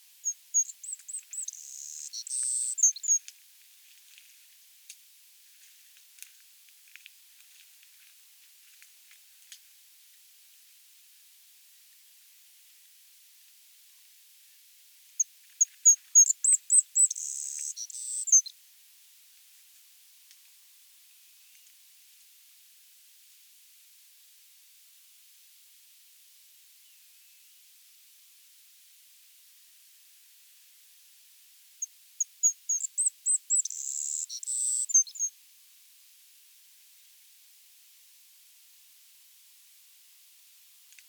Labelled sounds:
Savannah Sparrow (Passerculus sandwichensis)
- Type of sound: song
- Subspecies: atratus
- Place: Topolobampo, Ahome, Sinaloa, Mexico
- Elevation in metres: 40
- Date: 2020-03-04 08:00